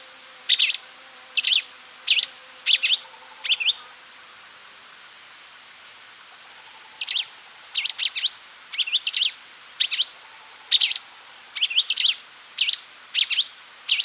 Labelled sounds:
Silver-beaked Tanager (Ramphocelus carbo)
- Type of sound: song